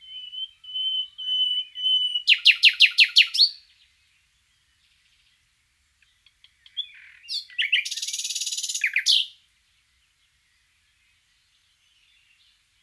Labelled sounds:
Common Nightingale (Luscinia megarhynchos)
- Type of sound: song